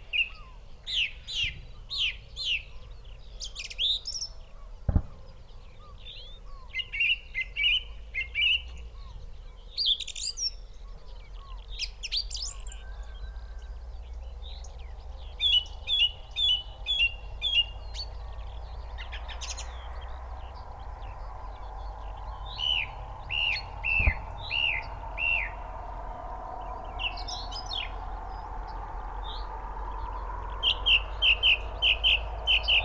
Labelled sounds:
Song Thrush (Turdus philomelos)
- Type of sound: song